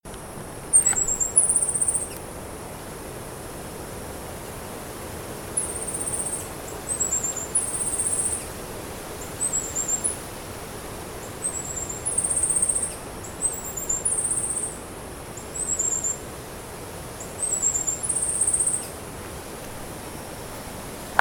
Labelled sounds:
Elegant Tit (Pardaliparus elegans)
- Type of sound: song
- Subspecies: elegans
- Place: Sibaliw Research Station Panay, Philippines
- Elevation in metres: 800
- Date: 2017-03-16 14:30